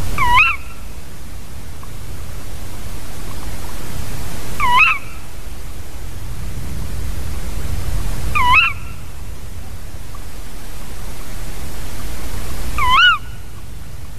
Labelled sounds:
Tawny Owl (Strix aluco)